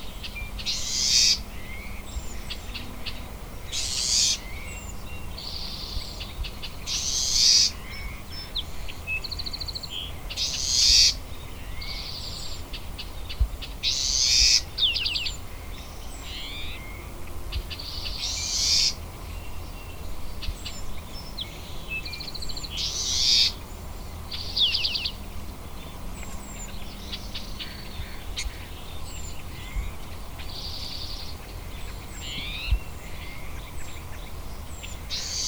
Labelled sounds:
Bewick's Wren (Thryomanes bewickii)